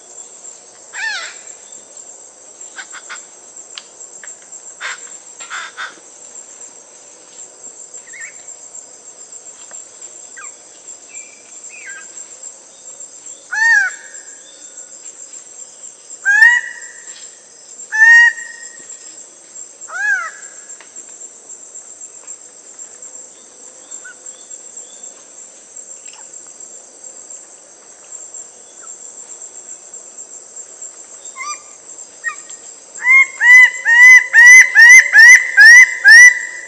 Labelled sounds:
Lesser Bird-of-paradise (Paradisaea minor)
- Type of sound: display